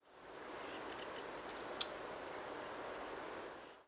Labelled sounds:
Sedge Warbler (Acrocephalus schoenobaenus)
- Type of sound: call
- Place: Aardlapalu, Kastre Rural Municipality, Tartu maakond, Estonia
- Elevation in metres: 30
- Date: 2022-08-08 06:30
- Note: Tak-call. hpf